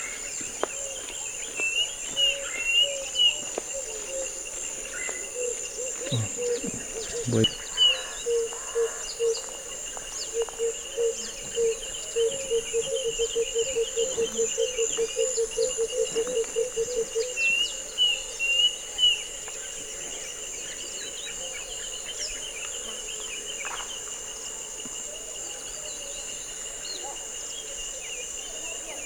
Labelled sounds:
Klaas's Cuckoo (Chrysococcyx klaas)
- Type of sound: song
- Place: Kakum National Park, Ghana
- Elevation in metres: 170
- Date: 2018-02-04 09:00